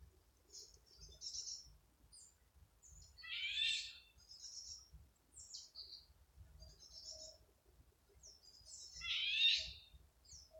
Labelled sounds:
Eurasian Golden Oriole (Oriolus oriolus)
- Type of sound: song